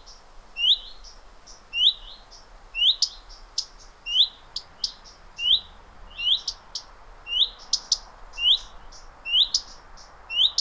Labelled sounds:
Common Redstart (Phoenicurus phoenicurus)
- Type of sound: alarm call